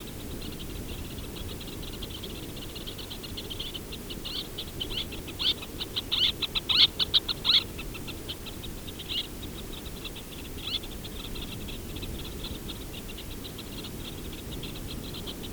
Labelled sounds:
Little Tern (Sternula albifrons)
- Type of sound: flight call
- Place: Holkham Beach, North Norfolk District, Norfolk, England, United Kingdom
- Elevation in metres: 0
- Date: 1978-07-01 08:00
- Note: flight call near nesting colony